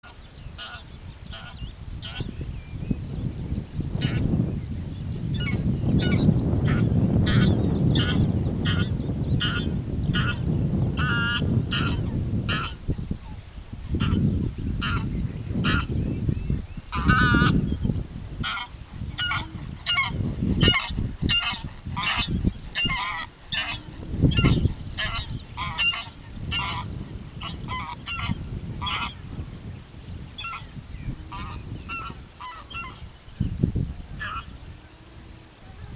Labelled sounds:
Greylag Goose (Anser anser)
- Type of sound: flight call
- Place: Priyutnenskiy rayon, Respublika Kalmykiya, Russian Federation
- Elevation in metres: 10
- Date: 2017-04-13 06:00